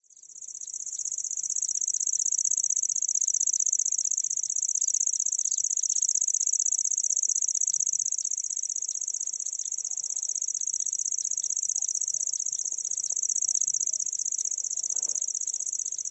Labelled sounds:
Lanceolated Warbler (Locustella lanceolata)
- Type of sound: song
- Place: Muraviovka Park, Russian Federation
- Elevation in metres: 120
- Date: 2016-06-05 20:56